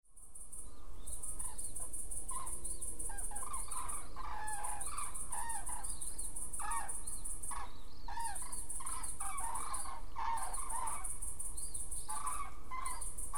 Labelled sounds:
Common Crane (Grus grus)
- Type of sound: flight call
- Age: adult, juvenile
- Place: Akcja Siemianowka Bird Ringing Station (near Siemianowka), Podlaskie Voivodeship, Poland
- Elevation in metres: 150
- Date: 2021-09-14 20:30
- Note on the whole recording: Flock of birds flying to roosting place. Recorded with Wildlife Acoustics SM4. Recorded in shrubs between forest and wetland